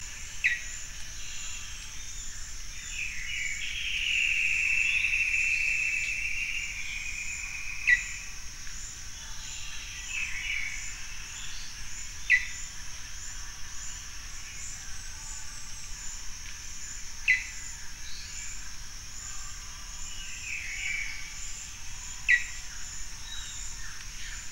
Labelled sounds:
Black-chested Tyrant (Taeniotriccus andrei)
- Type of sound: call
- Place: Carajás, Rio Parauapebas trail, Pará, Brazil
- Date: 2005-01-10 10:00
- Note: ID certainty 100%. (Archiv. tape 351 side B track 3 seq. A)